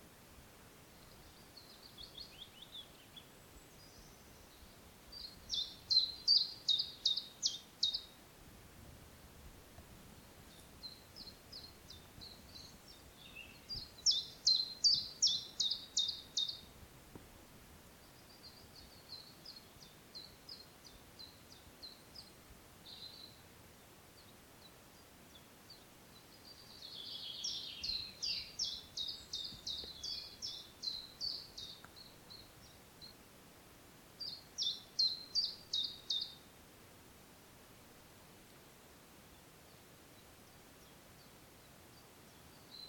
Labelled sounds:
Common Chiffchaff (Phylloscopus collybita)
- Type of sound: song